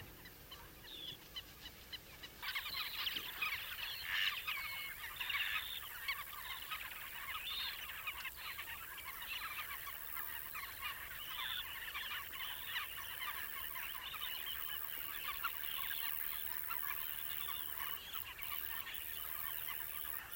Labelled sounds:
Black-tailed Godwit (Limosa limosa)
- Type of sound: Roosting flock